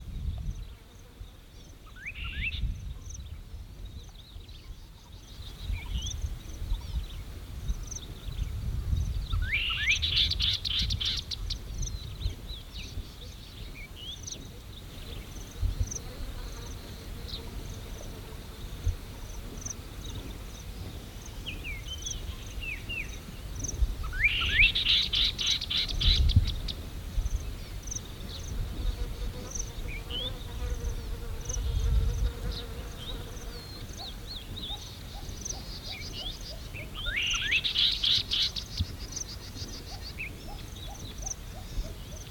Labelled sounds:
Chestnut-capped Babbler (Timalia pileata)
- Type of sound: call
- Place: Prek Prasab, Kratié Province, Cambodia
- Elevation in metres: 40
- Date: 2018-05-03 09:00